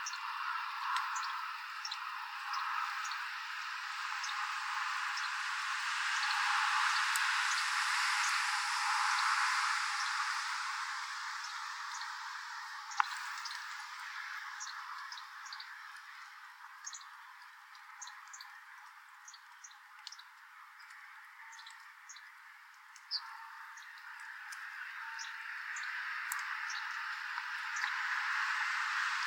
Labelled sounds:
Yellowhammer (Emberiza citrinella)